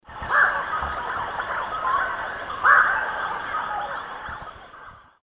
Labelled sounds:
Black-crowned Night Heron (Nycticorax nycticorax)
- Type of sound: song
- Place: Acambuco, Tartagal, Salta, Argentina
- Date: 2005-08-10